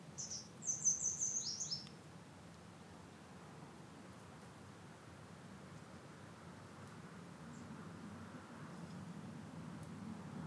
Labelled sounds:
Grey Wagtail (Motacilla cinerea)
- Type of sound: call, flight call, song
- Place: Santiago (near Tavira), Tavira, Faro, Portugal
- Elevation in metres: 10
- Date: 2019-09-17 10:04